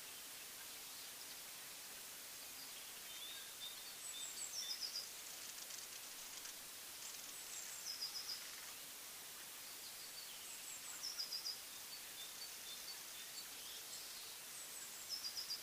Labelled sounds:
Mistle Thrush (Turdus viscivorus)